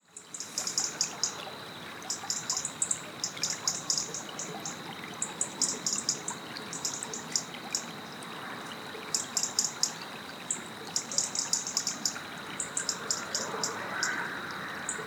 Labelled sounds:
European Robin (Erithacus rubecula)
- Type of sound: call
- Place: Ribeira da Assêca - Ponte São Domingos, Tavira, Faro, Portugal
- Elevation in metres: 10
- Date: 2022-01-26 18:05